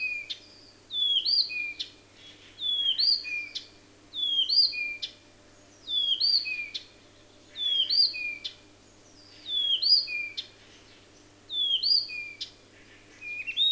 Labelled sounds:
Blyth's Reed Warbler (Acrocephalus dumetorum)